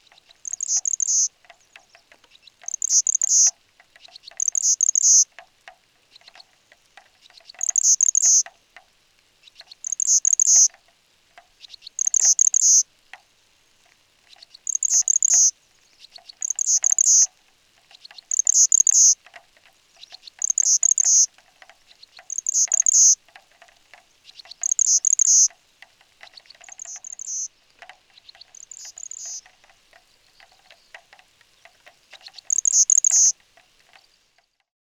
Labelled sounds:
West Himalayan Bush Warbler (Locustella kashmirensis)
- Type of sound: song